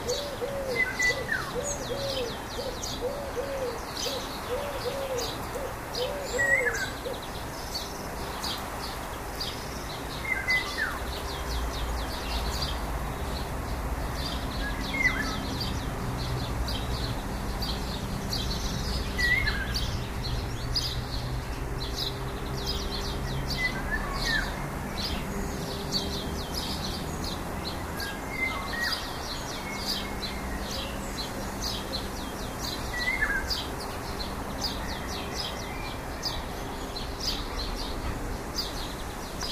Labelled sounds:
Eurasian Golden Oriole (Oriolus oriolus)
- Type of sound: song